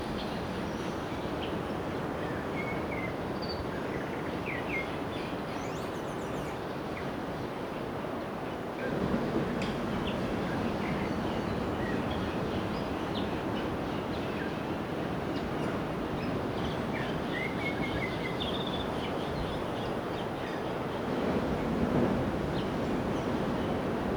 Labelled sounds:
Seychelles Warbler (Acrocephalus sechellensis)
- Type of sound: song
- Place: Cousin Island Special Reserve, Seychelles
- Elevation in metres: 20
- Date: 2022-02-23 08:30